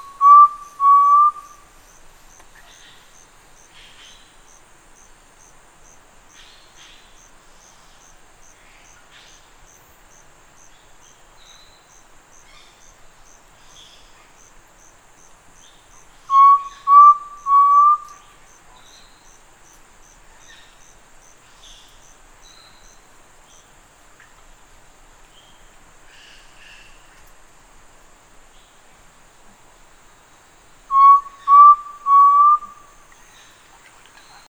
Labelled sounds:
Undulated Tinamou (Crypturellus undulatus)
- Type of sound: song